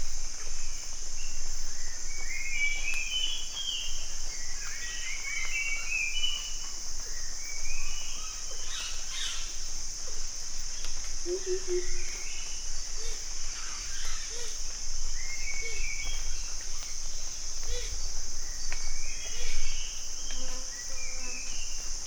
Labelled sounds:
Bay Coucal (Centropus celebensis)
- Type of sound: call